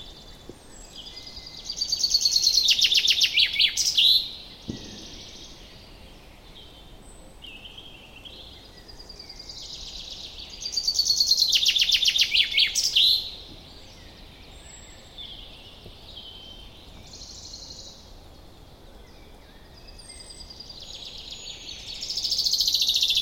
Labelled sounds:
Common Chaffinch (Fringilla coelebs)
- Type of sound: song